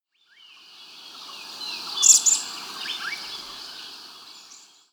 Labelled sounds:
Vernal Hanging Parrot (Loriculus vernalis)
- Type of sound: flight call
- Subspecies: phileticus
- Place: Thikhong Substation, Thung Yai Naresuan Wildlife Sanctuary, Thailand
- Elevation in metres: 800
- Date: 2017-04-17 06:30